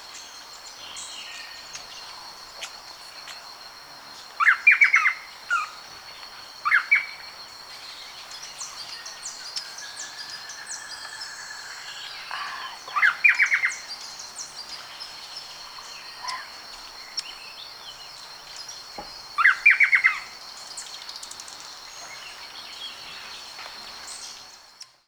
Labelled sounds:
Blackish Antbird (Cercomacroides nigrescens)
- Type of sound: duet